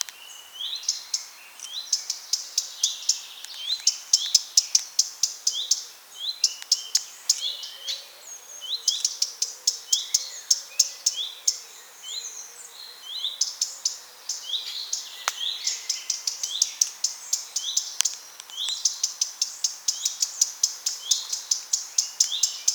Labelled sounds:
Common Redstart (Phoenicurus phoenicurus)